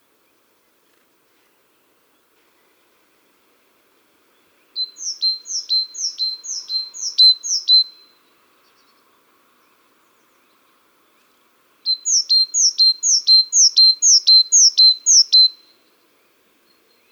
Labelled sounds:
Great Tit (Parus major)
- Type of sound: song